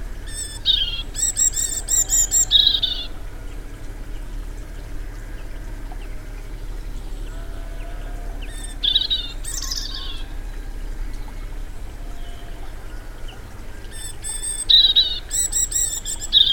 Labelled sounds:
European Robin (Erithacus rubecula)